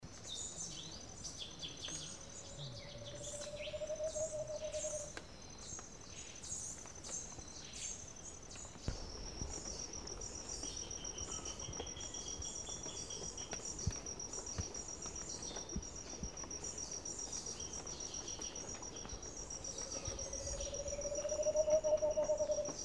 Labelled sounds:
Scaled Antpitta (Grallaria guatimalensis)
- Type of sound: song
- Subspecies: regulus
- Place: 2.7km E Alto Tambo, Esmeraldas, Ecuador
- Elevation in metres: 890
- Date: 1997-07-30 06:15
- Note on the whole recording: Natural, then after playback from unseen bird probably on ground